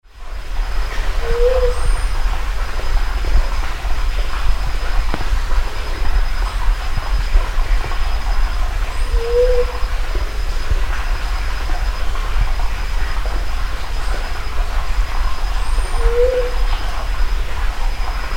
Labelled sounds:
Lined Quail-Dove (Zentrygon linearis)
- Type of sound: song
- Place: San Lorenzo, Sierra Nevada de Santa Marta, Colombia
- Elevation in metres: 1900
- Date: 2010-01-20 15:55
- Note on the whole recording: Water noise